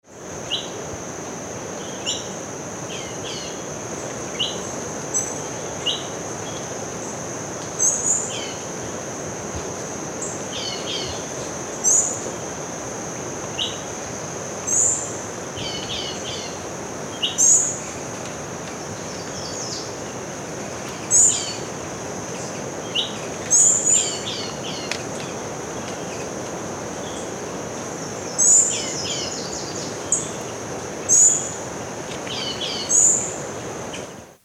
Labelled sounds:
Orange-bellied Euphonia (Euphonia xanthogaster)
- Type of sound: duet?
- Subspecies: quitensis
- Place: Pichincha: ridge between Río Mindo and Río Nambillo, 3 km SE Mindo, Ecuador
- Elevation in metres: 1600
- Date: 1995-12-04